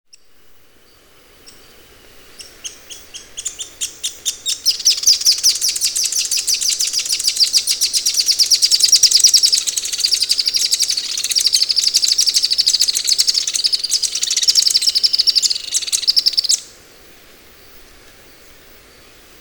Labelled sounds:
Pink-legged Graveteiro (Acrobatornis fonsecai)
- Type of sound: call, song
- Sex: female, male
- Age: adult
- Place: RPPN Serra Bonita, Brazil
- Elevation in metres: 850
- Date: 2020-08-02 16:00